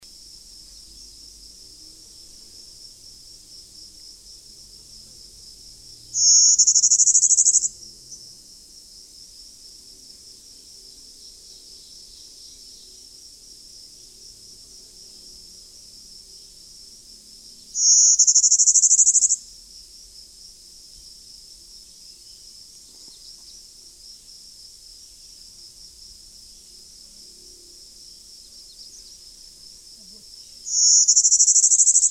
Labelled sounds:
Golden-winged Warbler (Vermivora chrysoptera)
- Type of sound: song
- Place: Canada Godmanchester, Le Haut-Saint-Laurent, Québec, Canada
- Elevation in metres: 60
- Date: 2012-05-20 11:49